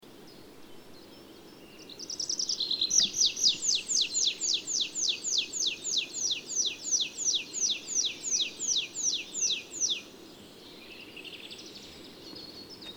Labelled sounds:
Tree Pipit (Anthus trivialis)
- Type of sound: song
- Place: Knyszyn Forest (near Karczmisko), Podlaskie Voivodeship, Poland
- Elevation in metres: 170
- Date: 2014-04-22 12:30